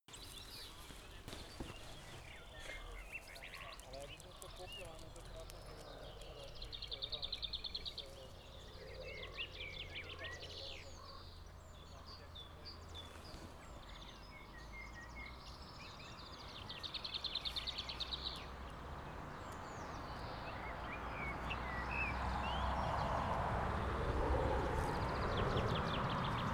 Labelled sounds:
Lesser Whitethroat (Curruca curruca)
- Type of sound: song
- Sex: male
- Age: adult
- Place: Bratislava, Bratislava IV, Bratislavský kraj, Slovakia
- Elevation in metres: 140
- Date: 2022-04-30 10:00
- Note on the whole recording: tree line with bushes along the Morava river, high-passed